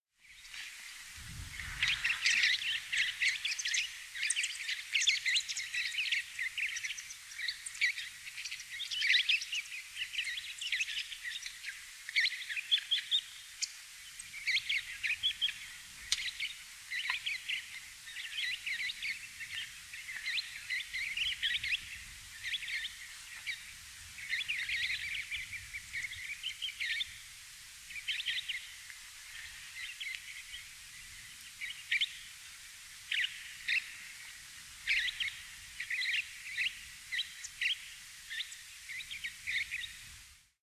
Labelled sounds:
Bright-rumped Yellow Finch (Sicalis uropigyalis)
- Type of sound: call
- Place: Pomacocha Lake, Junín, Peru
- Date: 2008-08-08 08:00
- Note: ID certainty 80%. (Archiv. tape 539 side A track 37 seq. A)